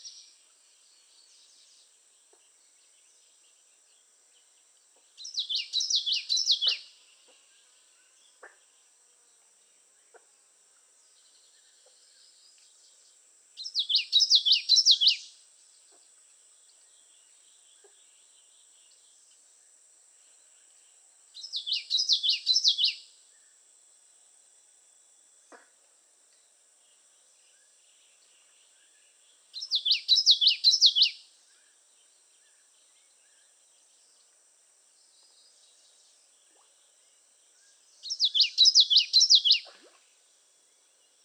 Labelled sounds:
Common Yellowthroat (Geothlypis trichas)
- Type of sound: song